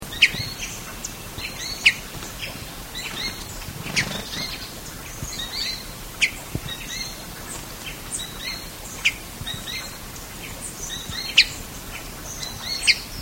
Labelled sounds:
Tooth-billed Tanager (Piranga lutea)
- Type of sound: call
- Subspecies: lutea
- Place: Cerro Asunta Pata, La Paz, Bolivia
- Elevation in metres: 850
- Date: 1997-06-22 11:06
- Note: Male in foreground, female in background. At 1350 m